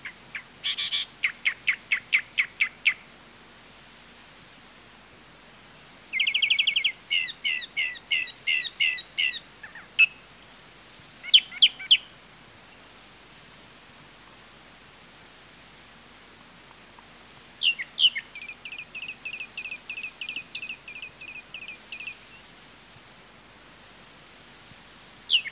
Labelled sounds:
Patagonian Mockingbird (Mimus patagonicus)
- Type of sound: song